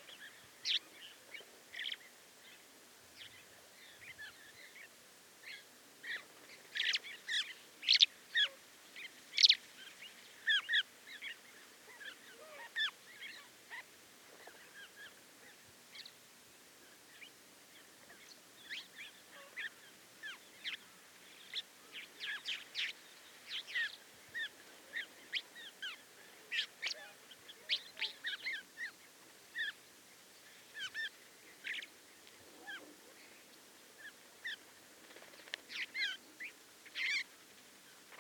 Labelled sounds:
Black Lark (Melanocorypha yeltoniensis)